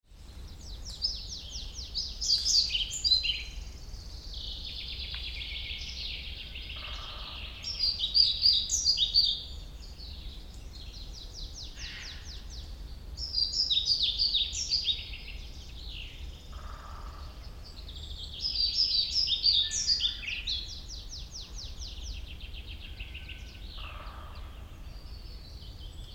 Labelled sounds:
European Pied Flycatcher (Ficedula hypoleuca)
- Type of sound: song
- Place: Gmina Dzierzgowo, mławski, mazowieckie, Poland
- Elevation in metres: 180
- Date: 2018-05-01 07:30